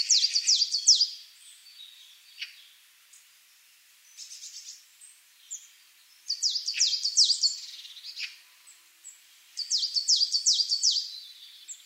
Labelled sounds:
Coal Tit (Periparus ater)
- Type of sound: song